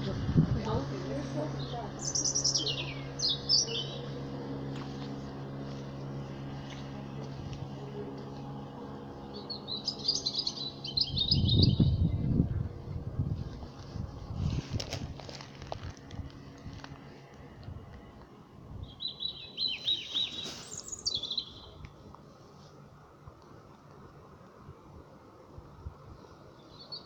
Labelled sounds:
European Robin (Erithacus rubecula)